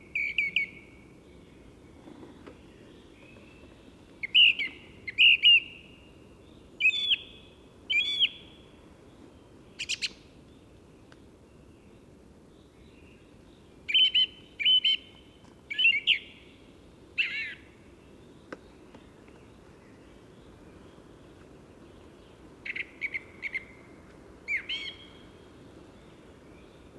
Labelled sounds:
Song Thrush (Turdus philomelos)
- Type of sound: song